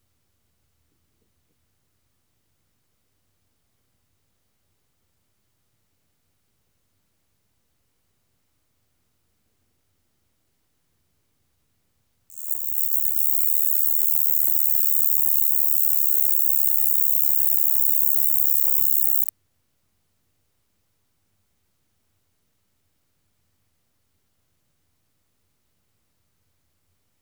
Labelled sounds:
Roesel’s Bush-cricket (Roeseliana roeselii)
- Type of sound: calling song